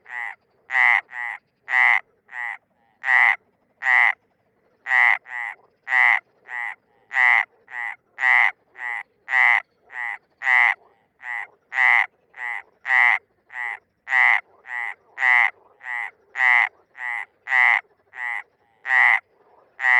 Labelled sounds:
Mediterranean Tree Frog (Hyla meridionalis)
- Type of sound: advertisement call